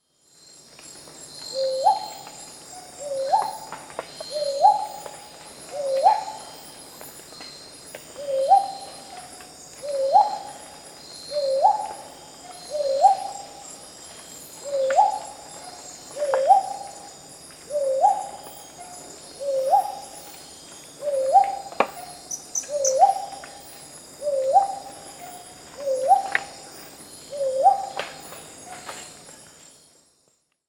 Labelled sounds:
Brown Hawk-Owl (Ninox scutulata)
- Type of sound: song
- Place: Lambir Hills National Park, Sarawak, Malaysia
- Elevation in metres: 170
- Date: 2015-07-20 05:30